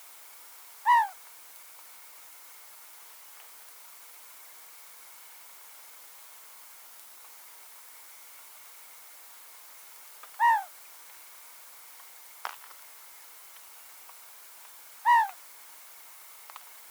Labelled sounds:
Long-whiskered Owlet (Xenoglaux loweryi)
- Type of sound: song